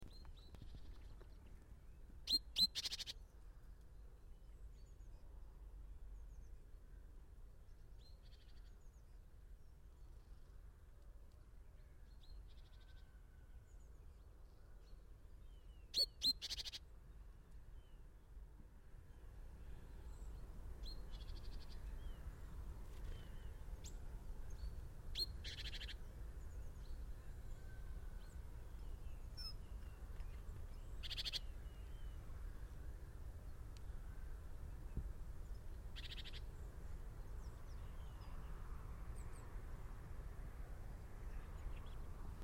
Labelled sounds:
Great Tit (Parus major)
- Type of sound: call
- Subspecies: newtoni
- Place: Ryedale District, (near Helperthorpe), North Yorkshire, England, United Kingdom
- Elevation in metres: 80
- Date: 2020-01-04 08:13